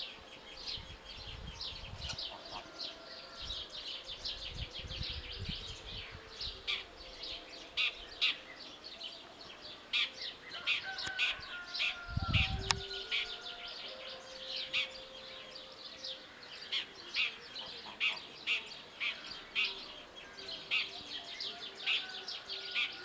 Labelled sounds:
Red-backed Shrike (Lanius collurio)
- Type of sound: call
- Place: Toky, Pidvolochys'kyi district, Ternopil's'ka oblast, Ukraine
- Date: 2016-05-22 13:34